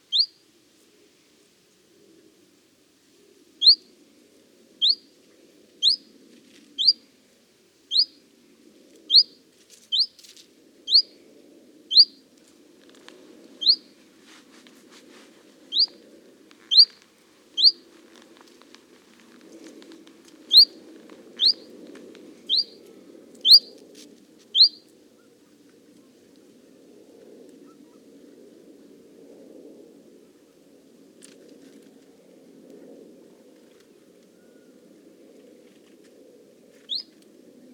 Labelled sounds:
Common Chiffchaff (Phylloscopus collybita)
- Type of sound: call